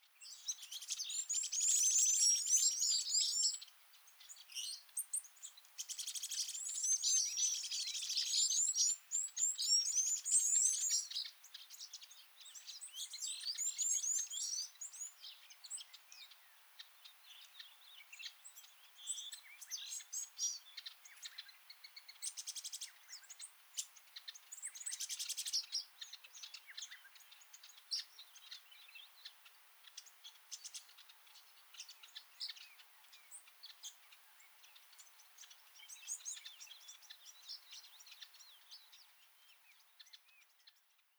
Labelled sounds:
Red-cheeked Cordon-bleu (Uraeginthus bengalus)
- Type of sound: call
- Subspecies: bengalus
- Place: Diembéring (fields SW), Oussouye, Casamance, Senegal
- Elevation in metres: 10
- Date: 2017-03-06 09:30
- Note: Two types of call in this recording, of a small group in coastal thickets together with a few Bronze Mannikins